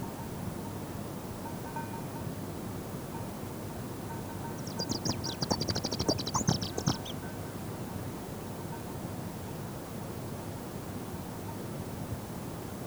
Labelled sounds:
Bright-rumped Yellow Finch (Sicalis uropigyalis)
- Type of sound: song